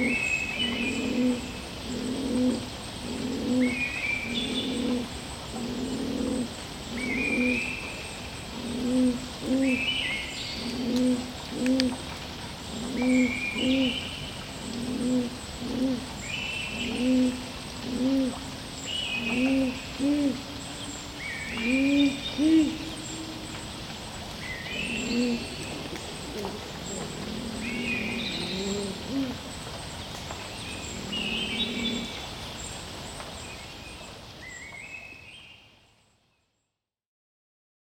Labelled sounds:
Powerful Owl (Ninox strenua)